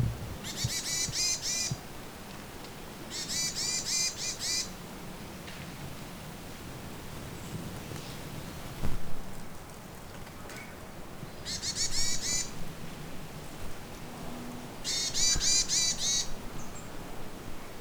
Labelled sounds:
Varied Tit (Sittiparus varius)
- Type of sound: call
- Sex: male
- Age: adult
- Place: 空庭 CAMP SITE (near Suzaka), Nagano, Japan
- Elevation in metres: 1400
- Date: 2023-10-23 07:30